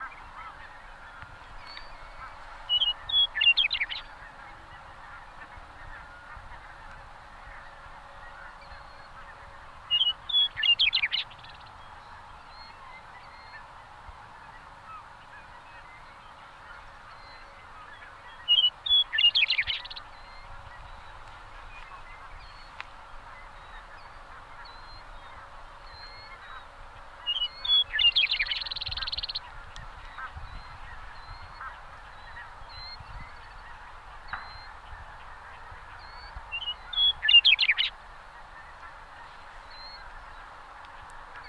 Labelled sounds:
Western Meadowlark (Sturnella neglecta)
- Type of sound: song
- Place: Salton Sea, CA, United States
- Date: 2007-02-14 08:40
- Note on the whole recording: ID certainty 100%. (Archiv. tape 500 side A track 58 seq. A)